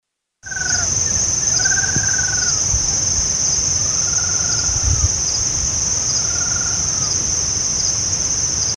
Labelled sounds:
Ash-throated Crake (Mustelirallus albicollis)
- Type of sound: song
- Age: adult
- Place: Campo San Juan Misiones, Argentina
- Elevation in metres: 170
- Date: 2022-08-26 17:00